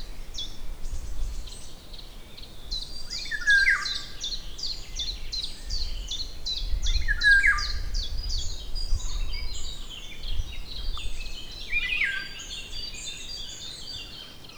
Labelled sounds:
Eurasian Golden Oriole (Oriolus oriolus)
- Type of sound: song